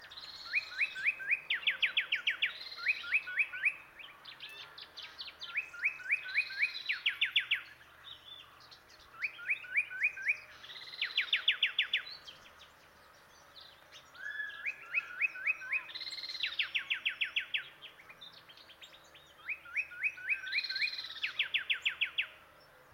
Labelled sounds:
Grey-capped Warbler (Eminia lepida)
- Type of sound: song
- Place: Lake Naivasha Country Club, Naivasha, Kenya
- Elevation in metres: 1900
- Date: 2018-02-25 10:00